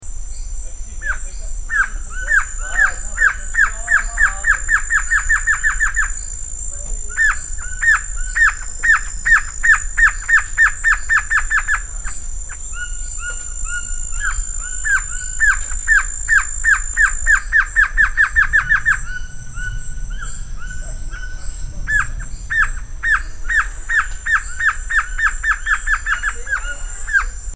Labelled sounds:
Glossy Antshrike (Sakesphorus luctuosus)
- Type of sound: song
- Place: Igarapé Marmelo, Machadinho d'Oeste, Rondônia, Brazil
- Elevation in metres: 80
- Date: 2013-10-05 17:43
- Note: Riparian forest